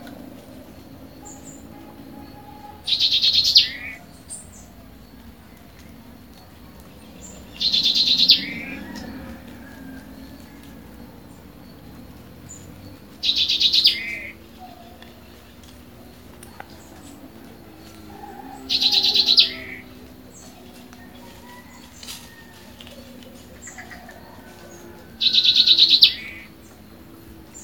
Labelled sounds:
San Andres Vireo (Vireo caribaeus)
- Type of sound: song
- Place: Big Pond, San Andres isla, Colombia
- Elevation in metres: 50
- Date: 2019-12-15 07:52